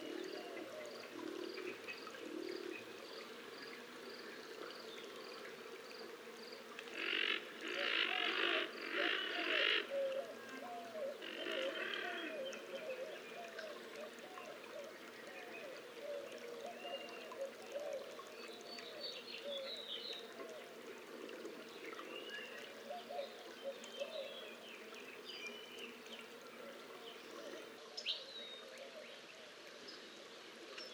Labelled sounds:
Band-tailed Pigeon (Patagioenas fasciata)